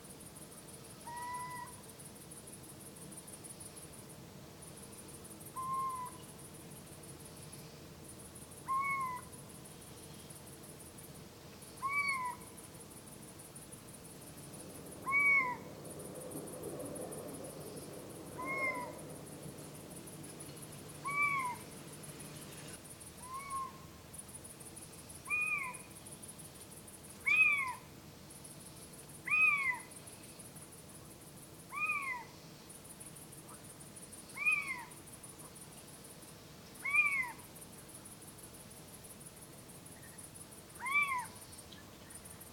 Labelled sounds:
Little Owl (Athene noctua)
- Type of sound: song
- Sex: male
- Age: adult
- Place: Coudray, Mayenne, Pays de la Loire, France
- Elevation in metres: 70
- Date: 2021-06-24 00:00